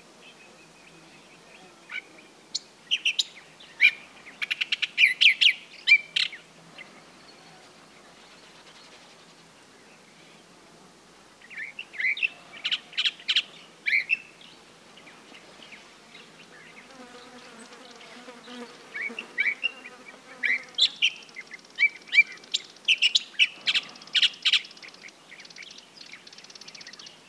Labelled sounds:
California Thrasher (Toxostoma redivivum)
- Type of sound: song